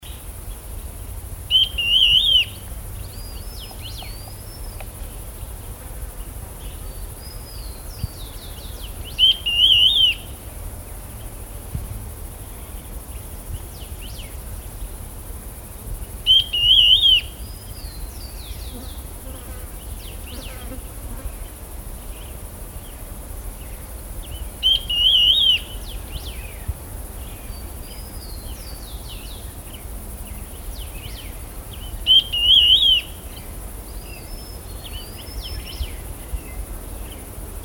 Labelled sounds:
Stripe-backed Antbird (Myrmorchilus strigilatus)
- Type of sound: duet
- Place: Santiago del Estero: Destacamento Aybal, PN Copo, Argentina
- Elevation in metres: 160
- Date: 2021-11-12 09:44
- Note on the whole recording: Same pair. Female song at 75 and 91 s